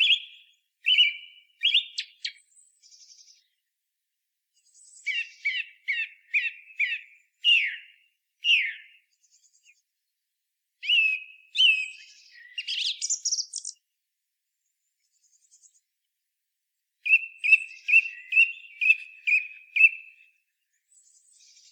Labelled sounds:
Song Thrush (Turdus philomelos)
- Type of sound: song